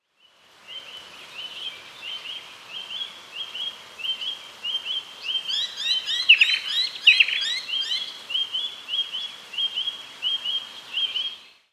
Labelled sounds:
Noisy Miner (Manorina melanocephala)
- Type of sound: call
- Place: Capertee River, NSW, Australia
- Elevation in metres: 320
- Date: 2013-11-21 10:00